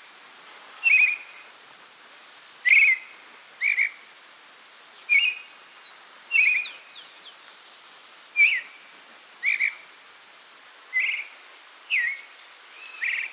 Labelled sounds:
Creamy-bellied Thrush (Turdus amaurochalinus)